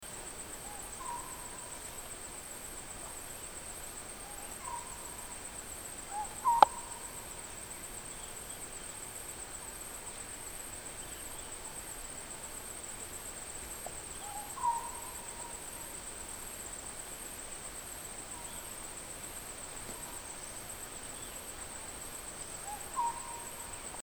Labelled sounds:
Lineated Barbet (Psilopogon lineatus)
- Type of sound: call
- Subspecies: hodgsoni
- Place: Sangkrous Preychheu Community Forest, Cambodia
- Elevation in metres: 60
- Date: 2010-11-12 10:30